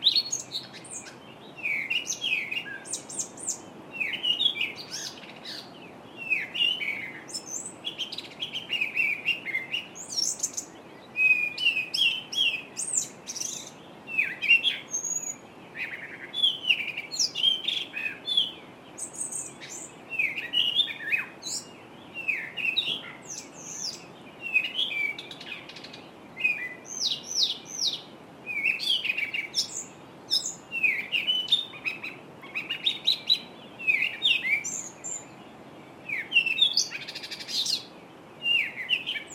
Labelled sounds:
Cape Robin-Chat (Cossypha caffra)